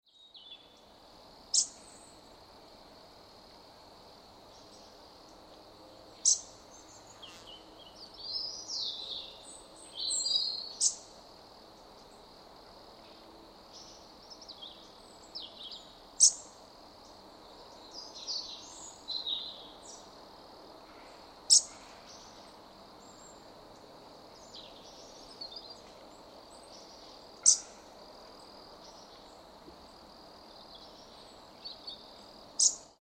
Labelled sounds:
European Robin (Erithacus rubecula)
- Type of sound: call
- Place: Xinzo, Brión, A Coruña, Galicia, Spain
- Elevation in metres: 100
- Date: 2022-09-22 19:30